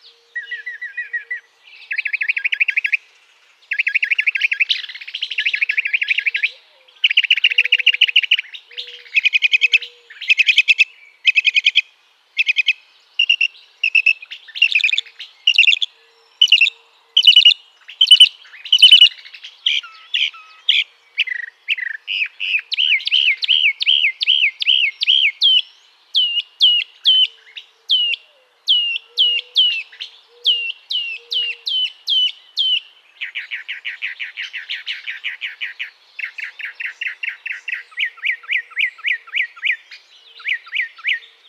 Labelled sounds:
Northern Mockingbird (Mimus polyglottos)
- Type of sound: song